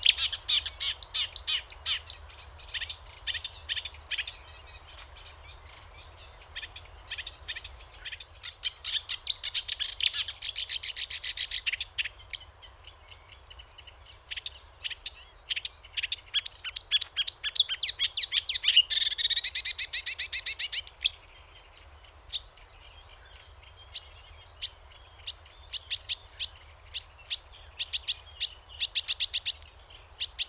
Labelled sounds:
Marsh Warbler (Acrocephalus palustris)
- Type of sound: song